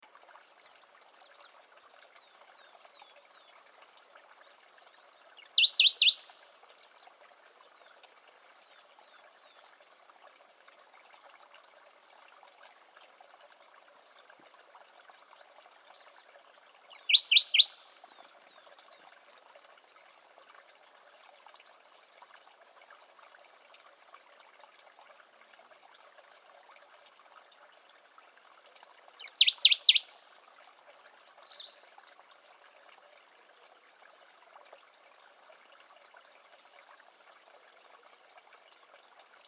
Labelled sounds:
Dusky Warbler (Phylloscopus fuscatus)
- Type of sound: song
- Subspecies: fuscatus
- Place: Mungunmorit, Töv (not exact location), Mongolia
- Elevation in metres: 1600
- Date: 2017-06-06 05:59